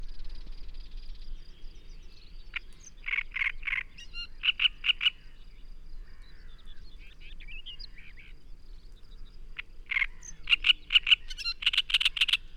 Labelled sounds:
Great Reed Warbler (Acrocephalus arundinaceus)
- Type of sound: song
- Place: Gmina Michałowo, białostocki, Podlaskie Voivodeship, Poland
- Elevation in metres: 140
- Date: 2014-05-14 10:34